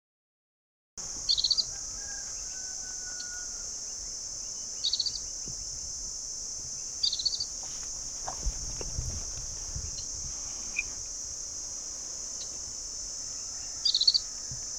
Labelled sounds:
Shining Sunbird (Cinnyris habessinicus)
- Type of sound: alarm call
- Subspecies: kinneari
- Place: Abha, Asir Principality, Aseer Province, Saudi Arabia
- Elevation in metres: 1500
- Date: 2023-07-04 08:30
- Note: Suspected alarm call of Arabian Shining Sunbird